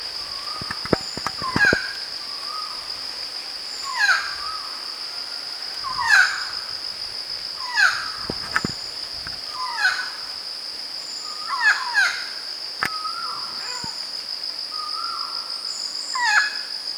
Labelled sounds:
Helmeted Friarbird (Philemon buceroides)
- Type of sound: call, song
- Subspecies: neglectus
- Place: Lewoleba, Lembata, Nusa Tenggara, Indonesia
- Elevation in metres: 5
- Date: 2009-11-30 06:00